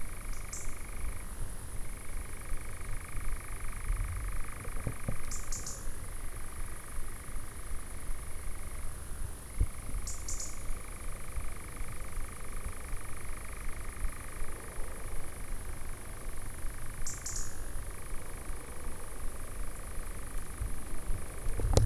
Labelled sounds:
European Nightjar (Caprimulgus europaeus)